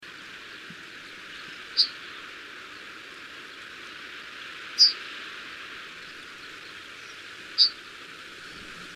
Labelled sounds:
Yellowhammer (Emberiza citrinella)
- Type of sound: call
- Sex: male
- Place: Objezierze, Wielkopolskie Voivodeship, Poland
- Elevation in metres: 60
- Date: 2013-04-26 12:30